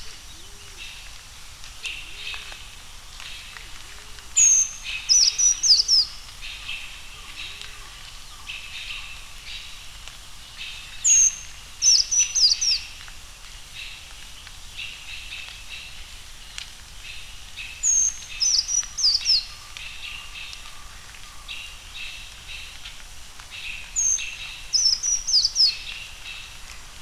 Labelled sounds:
Brown Creeper (Certhia americana)
- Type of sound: song